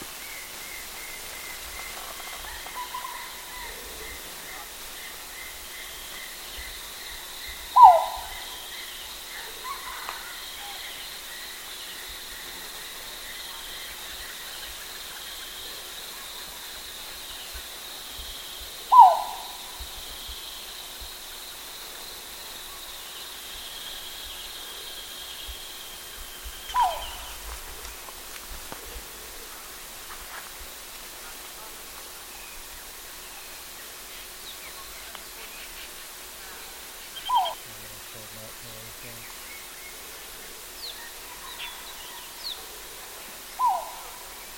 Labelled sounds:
Collared Scops Owl (Otus lettia)
- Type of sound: call